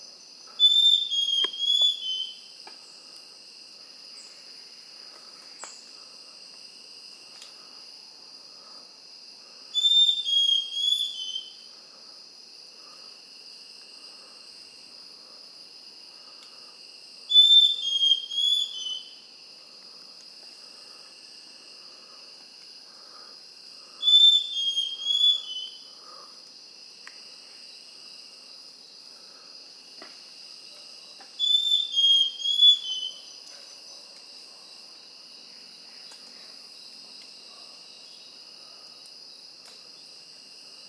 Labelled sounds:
Cordillera Azul Antbird (Myrmoderus eowilsoni)
- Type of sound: song
- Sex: male
- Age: adult
- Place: Plataforma, San Martin, Peru
- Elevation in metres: 1600
- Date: 2022-11-10 10:40
- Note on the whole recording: Same male as in recordings XC763206 and XC763207 by Gabi Leite (timing correct here though)